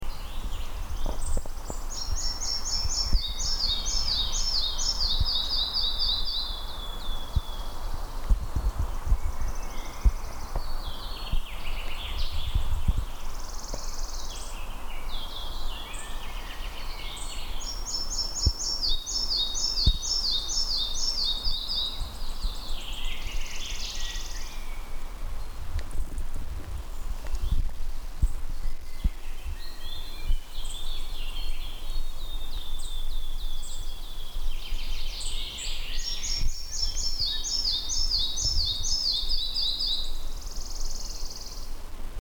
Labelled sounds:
Red-breasted Flycatcher (Ficedula parva)
- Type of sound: song
- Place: Carlsnäs, Värnamo, Småland, Sweden
- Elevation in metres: 200
- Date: 1999-05-24 7:00